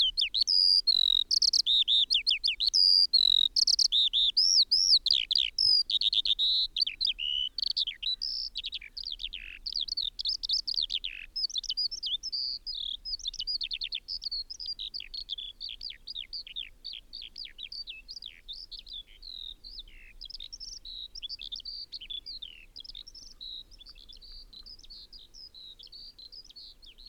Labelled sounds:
Eurasian Skylark (Alauda arvensis)
- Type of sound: song
- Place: Ryedale District (near West Lutton), North Yorkshire, England, United Kingdom
- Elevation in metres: 120
- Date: 2014-06-22 05:56